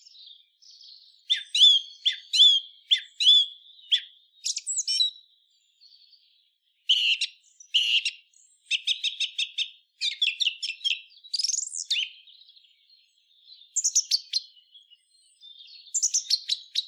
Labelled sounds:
Song Thrush (Turdus philomelos)
- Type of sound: song